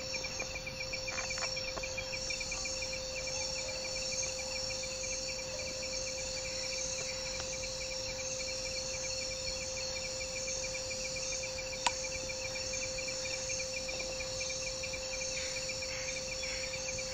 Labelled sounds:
Osteocephalus oophagus